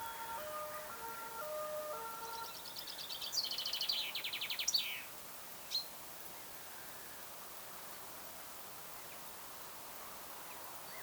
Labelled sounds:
Common Chaffinch (Fringilla coelebs)